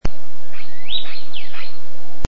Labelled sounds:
Pale-bellied Mourner (Rhytipterna immunda)
- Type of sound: song
- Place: Junglaven, Venezuela